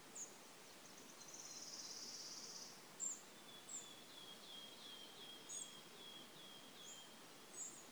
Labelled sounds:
Wood Warbler (Phylloscopus sibilatrix)
- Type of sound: call, song, at the bottom light brown, call phylloscopus unknown
- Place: Piusa, Võru Parish, Põlva maakond, Estonia
- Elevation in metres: 60
- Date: 2018-05-27 10:30